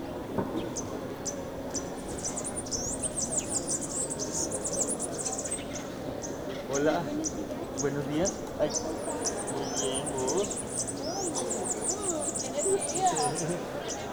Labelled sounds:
Bananaquit (Coereba flaveola)